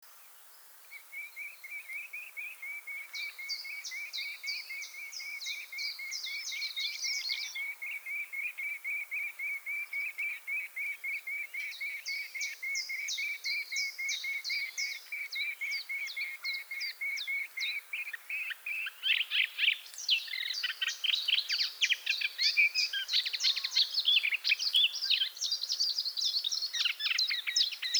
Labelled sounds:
Moustached Warbler (Acrocephalus melanopogon)
- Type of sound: imitation, song
- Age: adult
- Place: Zellsee Südteich, Weilheim-Schongau (near Wessobrunn), Oberbayern, Bayern, Germany
- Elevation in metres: 600
- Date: 2020-04-04 09:55
- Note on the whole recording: This species until now I have never seen or heard. What I first noticed were these typical long series of elements (not 2 kHz as in Bergmann, but 2,5 kHz) , which I now found again in recordings of xeno-canto, and even alltogether I found again exactly the special sound with its remarkable good imititations which I heard and recorded. Because in ornitho somebody gave me this advise. The bird wasn't there the next day, though I searched thouroughly